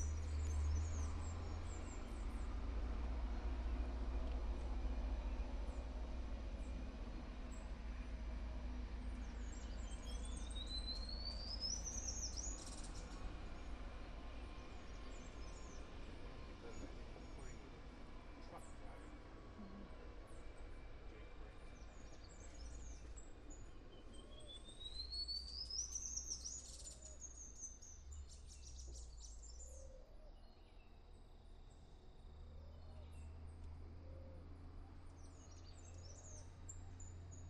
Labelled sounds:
Yungas Warbler (Basileuterus punctipectus)
- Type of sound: song